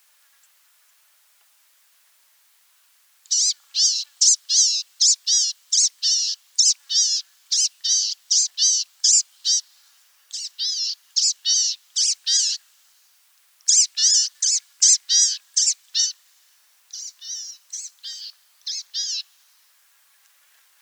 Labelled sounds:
Blue-grey Gnatcatcher (Polioptila caerulea)